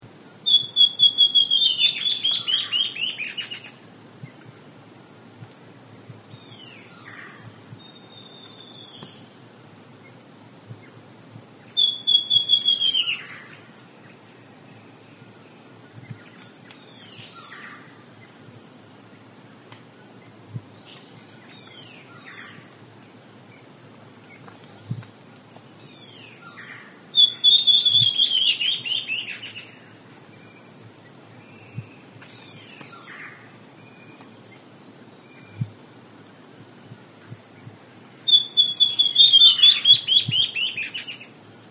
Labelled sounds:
Southern Chestnut-tailed Antbird (Myrmeciza hemimelaena)
- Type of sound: song
- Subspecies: hemimelaena
- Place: Old rd Cochabamba - V. Tunari, Camp 4; Carrasco NP, Cochabamba, Bolivia
- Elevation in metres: 1000
- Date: 1996-08-31 9:45
- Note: Three duets by a pair and one song by the male only. A pair